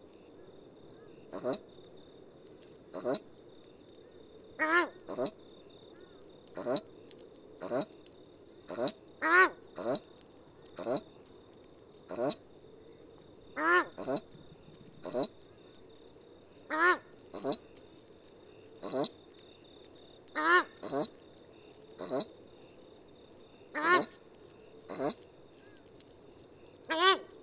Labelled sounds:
Australian Shelduck (Tadorna tadornoides)
- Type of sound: call